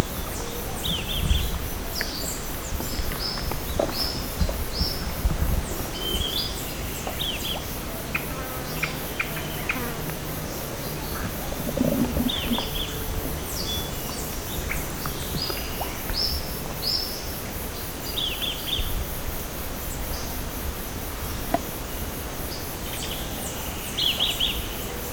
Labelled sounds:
Red-billed Tyrannulet (Zimmerius cinereicapilla)
- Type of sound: song
- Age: adult
- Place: Quebrada Mishquiyacu, Moyobamba, San Martin, Peru
- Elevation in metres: 1100
- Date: 2022-11-12 06:30